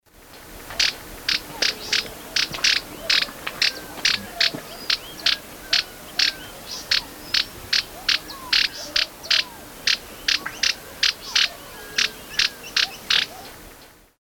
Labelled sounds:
Azara's Spinetail (Synallaxis azarae)
- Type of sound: call
- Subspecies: ochracea
- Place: Loja: Bosque de Hanne, 2 km WSW Utuana, Ecuador
- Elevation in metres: 2500